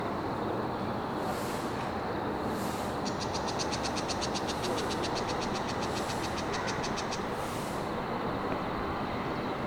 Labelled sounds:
Brown Shrike (Lanius cristatus)
- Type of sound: call
- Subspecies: cristatus
- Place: Gulshan Lake Park (near Dhaka), Dhaka District, Dhaka Division, Bangladesh
- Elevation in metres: 0
- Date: 2023-12-15 06:30